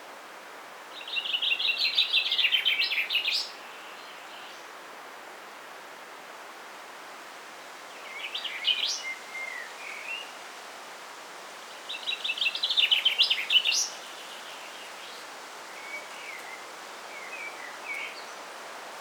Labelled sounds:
Common Chaffinch (Fringilla coelebs)
- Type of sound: song